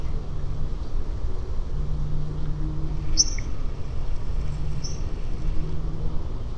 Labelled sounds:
White-throated Dipper (Cinclus cinclus)
- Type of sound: alarm call, Water, stream flowing
- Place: Canoe Club (near Stacumny Lane), Kildare, County Kildare, Ireland
- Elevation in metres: 40
- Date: 2022-10-27 11:00